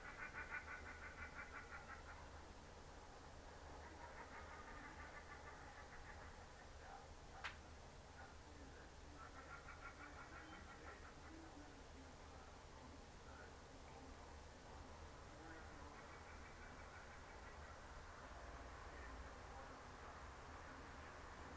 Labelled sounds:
Common Shelduck (Tadorna tadorna)
- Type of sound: nocturnal flight call